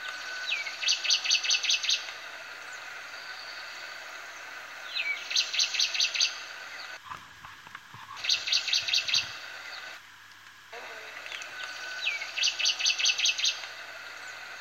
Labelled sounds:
Cinnamon Bracken Warbler (Bradypterus cinnamomeus)
- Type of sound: call
- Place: Mt.Kilimanjaro National Park, Rombo, Kilimanjaro, Tanzania
- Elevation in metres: 2100
- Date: 2011-12-08 17:30
- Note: Recorded with Canon 7D internal mic (Video) transferred to H4n Riverine evergreen forest. Great thanks to James Bradley for help with ID!